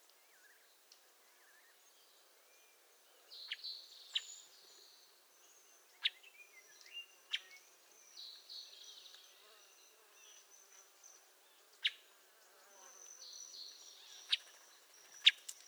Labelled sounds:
Hepatic Tanager (Piranga hepatica)
- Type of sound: call